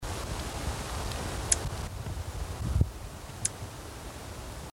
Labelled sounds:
Tyrian Metaltail (Metallura tyrianthina)
- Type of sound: call
- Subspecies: tyrianthina
- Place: Azuay: Cañayacu 7 km NNE Chaucha, Ecuador
- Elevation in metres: 3000
- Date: 1995-02-08 7:45